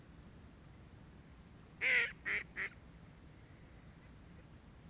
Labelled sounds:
Mallard (Anas platyrhynchos)
- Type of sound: call
- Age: adult
- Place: Gmina Rydzyna (near Dąbcze), leszczyński, Greater Poland Voivodeship, Poland
- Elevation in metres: 90
- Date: 2019-08-27 04:10
- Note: Nocturnal recording at smalll shallow water resevoir close to small city